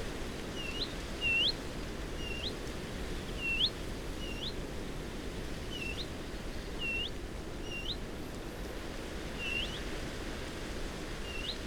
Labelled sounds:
Willow Warbler (Phylloscopus trochilus)
- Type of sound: call